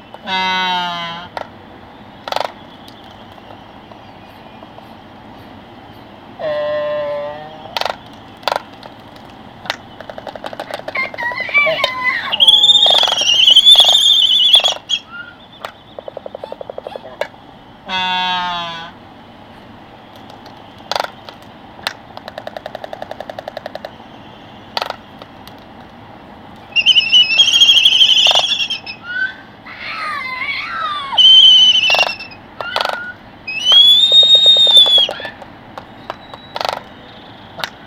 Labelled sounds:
Laysan Albatross (Phoebastria immutabilis)